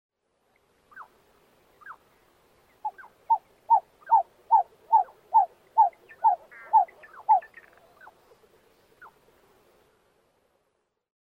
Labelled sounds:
Red-gartered Coot (Fulica armillata)
- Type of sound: song
- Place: Estancia La Verdosa (San Enrique), Partido de 25 de Mayo, Buenos Aires, Argentina., Argentina
- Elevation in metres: 25
- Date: 2001-10-20